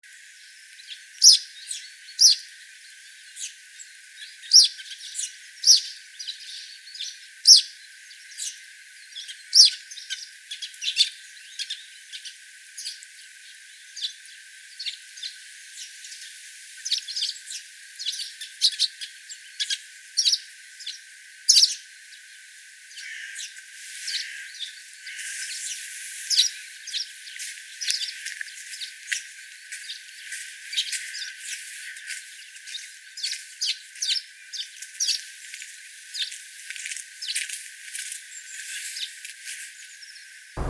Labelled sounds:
Eurasian Tree Sparrow (Passer montanus)
- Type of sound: call, song
- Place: Cheboksary, gorod Cheboksary, Республика Чувашская - Чувашия, Russian Federation
- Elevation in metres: 190
- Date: 2014-03-24 12:30